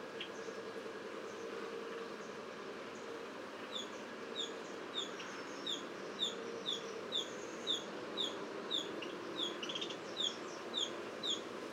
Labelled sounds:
Narcissus Flycatcher (Ficedula narcissina)
- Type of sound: call